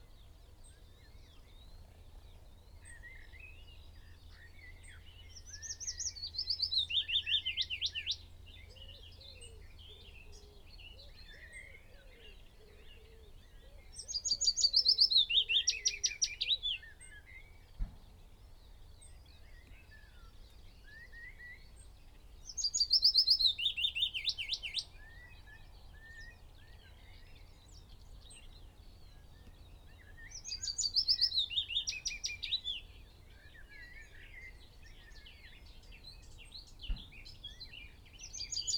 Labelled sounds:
Willow Warbler (Phylloscopus trochilus)
- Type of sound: song